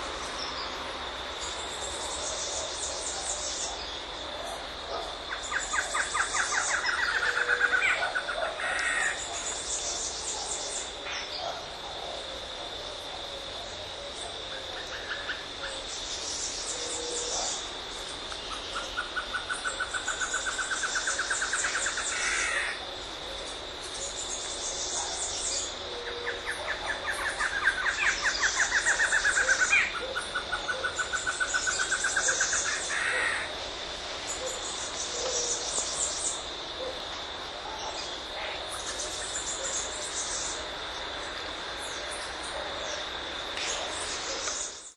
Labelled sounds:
Barred Antshrike (Thamnophilus doliatus)